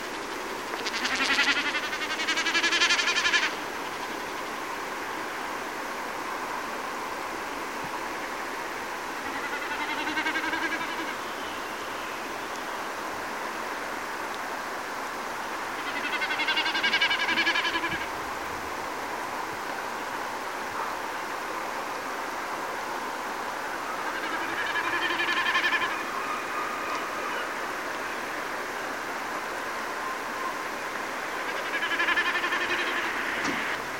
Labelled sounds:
Common Snipe (Gallinago gallinago)
- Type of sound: display
- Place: Straumsbukta SNI, Norway
- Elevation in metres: 150
- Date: 2012-05-09 21:15